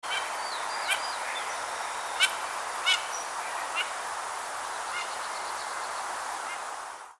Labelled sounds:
Mandarin Duck (Aix galericulata)
- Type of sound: flight call
- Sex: female
- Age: adult
- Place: Wolpyeong-dong area, West Daejeon, South Korea
- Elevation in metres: 50
- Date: 2014-05-05 10:00